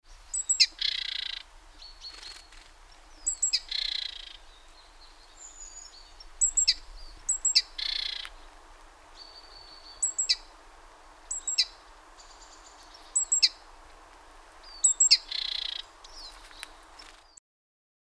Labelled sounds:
Great Tit (Parus major)
- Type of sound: call
- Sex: male
- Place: Gmina Lipowiec Kościelny, Mława County, Masovian Voivodeship, Poland
- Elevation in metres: 160
- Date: 2017-03-11 08:00